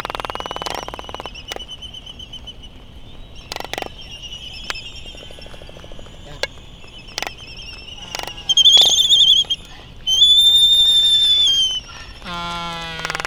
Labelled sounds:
Laysan Albatross (Phoebastria immutabilis)